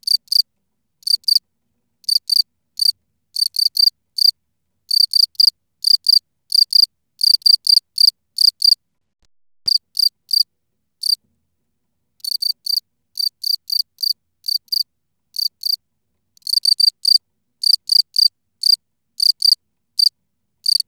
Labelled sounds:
Field Cricket (Gryllus campestris)
- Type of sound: courtship song